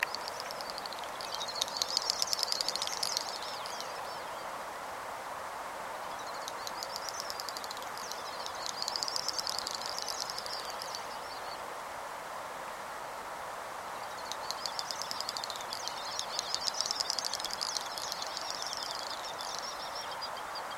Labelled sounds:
Great Snipe (Gallinago media)
- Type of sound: song
- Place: Gräslidfjället, Sweden
- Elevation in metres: 800
- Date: 2009-05-25 23:30
- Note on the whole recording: Lekking birds